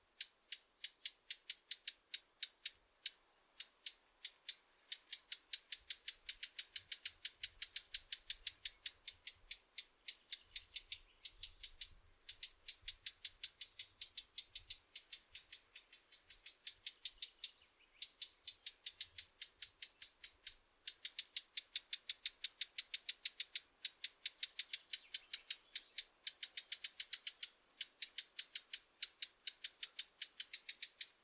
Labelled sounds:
Eurasian Blackcap (Sylvia atricapilla)
- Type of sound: alarm call
- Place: Enköping Municipality, Uppsala län, Sweden
- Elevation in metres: 30
- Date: 2021-06-29 11:30